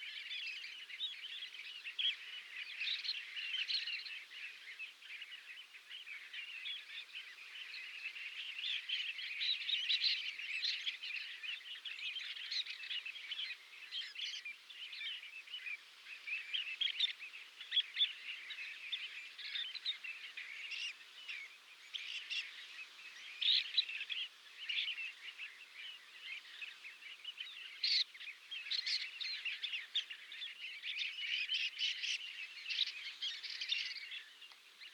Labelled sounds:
Dunlin (Calidris alpina)
- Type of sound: call